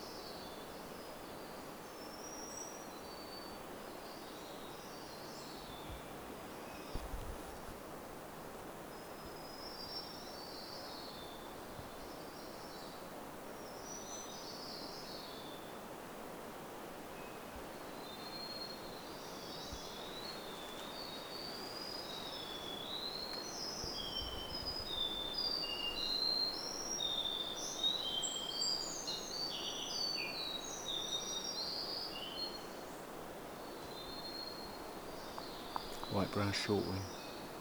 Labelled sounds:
White-browed Shortwing (Brachypteryx montana)
- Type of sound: song
- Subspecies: erythrogyna
- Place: Mount Kinabalu, Sabah, Borneo, Malaysia
- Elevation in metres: 1700
- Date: 2010-09-20 10:45